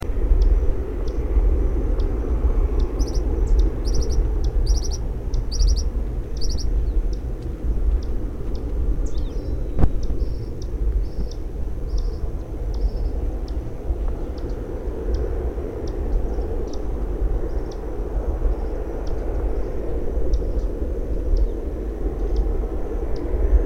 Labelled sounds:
Common Tody-Flycatcher (Todirostrum cinereum)
- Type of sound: call, drumming, song
- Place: Minatitlan, refineria de SAnta Alejandrina, Veracruz, Mexico
- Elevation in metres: 40
- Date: 2013-03-13 10:30
- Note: One bird singing and another calling, in background we heard another Common Tody Flycatcher